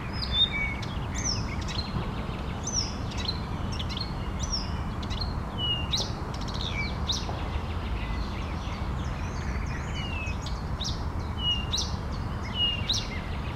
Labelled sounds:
Blyth's Reed Warbler (Acrocephalus dumetorum)
- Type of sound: song